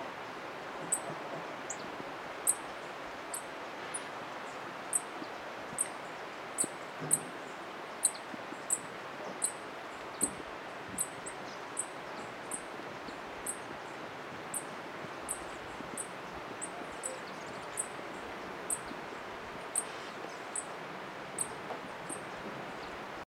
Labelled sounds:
Sooty-capped Bush Tanager (Chlorospingus pileatus)
- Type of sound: call